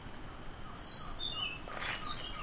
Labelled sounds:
Buff-throated Saltator (Saltator maximus)
- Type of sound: song
- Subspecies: maximus
- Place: Reserva Maycu, Nangaritza, Provincia de Zamora Chinchipe, Ecuador
- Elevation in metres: 1000
- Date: 2020-01-31 07:04